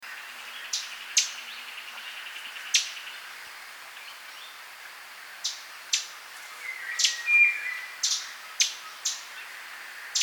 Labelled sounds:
Evergreen Forest Warbler (Bradypterus lopezi)
- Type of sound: song
- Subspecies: usambarae
- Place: Vicongwa Camp area, Udzungwa NP, Iringa Region, Tanzania
- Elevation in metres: 1360
- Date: 2017-10-07 09:18